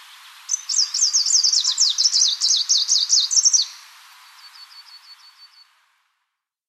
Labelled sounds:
Greenish Warbler (Phylloscopus trochiloides)
- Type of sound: song
- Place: Finland
- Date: 2016-05-26 11:00